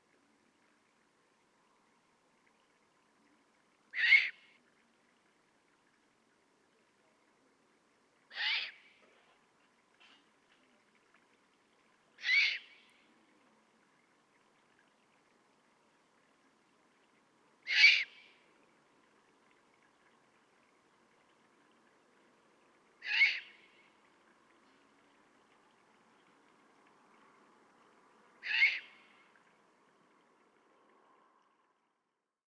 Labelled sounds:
Eurasian Eagle-Owl (Bubo bubo)
- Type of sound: begging call